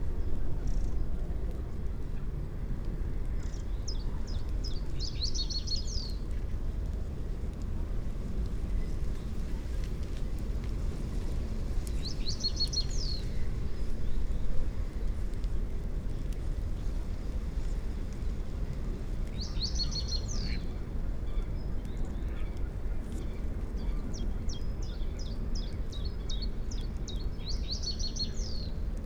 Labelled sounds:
Common Reed Bunting (Emberiza schoeniclus)
- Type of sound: song